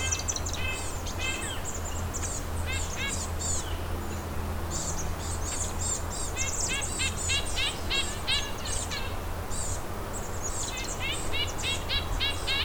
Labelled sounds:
Red-breasted Nuthatch (Sitta canadensis)
- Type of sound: call